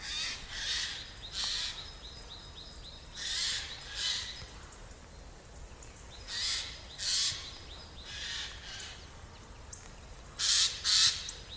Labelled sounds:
Eurasian Jay (Garrulus glandarius)
- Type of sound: call
- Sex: female, male
- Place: Spielplatz Mühltalstraße, Heidelberg, Germany
- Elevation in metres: 200
- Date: 2021-03-21 11:07